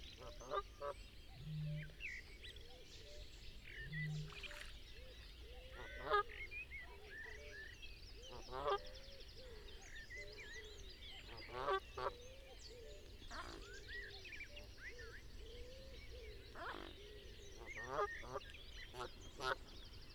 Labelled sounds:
Canada Goose (Branta canadensis)